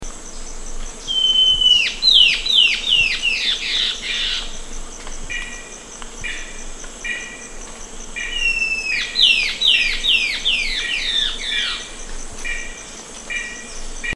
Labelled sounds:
White-breasted Antbird (Rhegmatorhina hoffmannsi)
- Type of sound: canto
- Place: Fazenda Santa Carmen - MD, Porto Velho-RO, Rondônia, Brazil
- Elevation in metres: 140
- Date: 2015-11-05 09:00
- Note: habitat:Amazônia - Terra Firme; recorder:Sony PCM-M10; microphone:Sennheiser ME-066; volume setting:7.; weather:Nublado